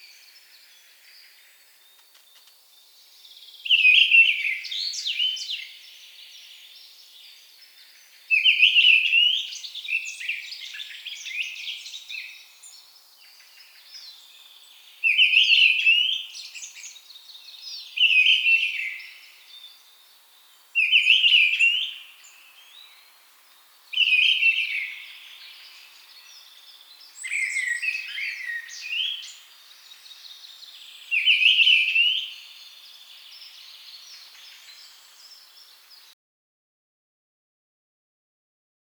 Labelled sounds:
Mistle Thrush (Turdus viscivorus)
- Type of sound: song